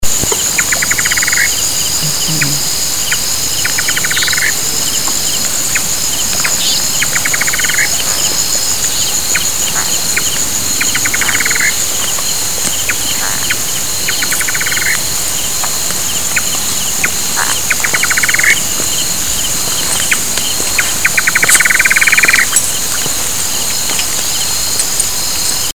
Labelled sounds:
Indian Nightjar (Caprimulgus asiaticus)
- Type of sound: call, song
- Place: Pune, Pune, Maharashtra, India
- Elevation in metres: 100
- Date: 2016-04-15 09:30